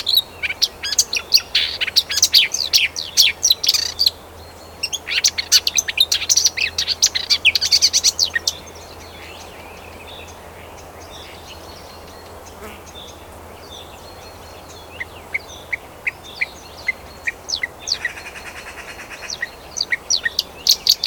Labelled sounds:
Marsh Warbler (Acrocephalus palustris)
- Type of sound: song